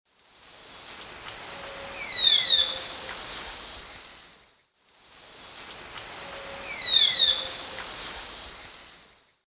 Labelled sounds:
Wire-tailed Manakin (Pipra filicauda)
- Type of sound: call, song, call or song
- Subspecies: filicauda
- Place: Sucumbíos: 'La Selva Jungle Lodge', n bank Río Napo, Ecuador
- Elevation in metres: 220